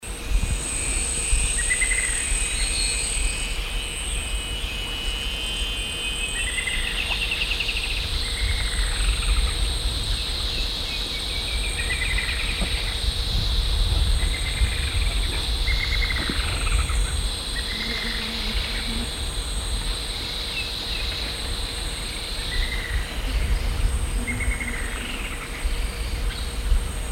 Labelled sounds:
Pygmy Antwren (Myrmotherula brachyura)
- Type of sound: song
- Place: Cristalino Jungle Lodge, MT, Brazil
- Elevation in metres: 260
- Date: 2000-09-15 11:55
- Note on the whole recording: Castanheiras trail - várzea forest beside river